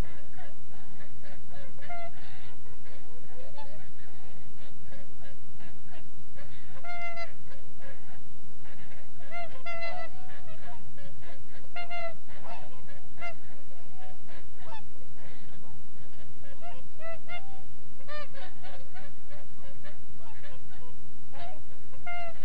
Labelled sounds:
Whooper Swan (Cygnus cygnus)
- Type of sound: nocturnal flight call